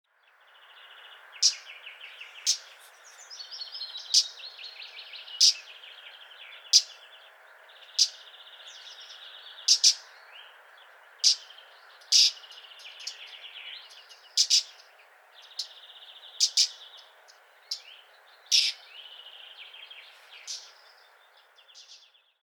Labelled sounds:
Common Redstart (Phoenicurus phoenicurus)
- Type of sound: call
- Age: juvenile
- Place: Mława, mławski, mazowieckie, Poland
- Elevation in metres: 130
- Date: 2015-06-06 19:00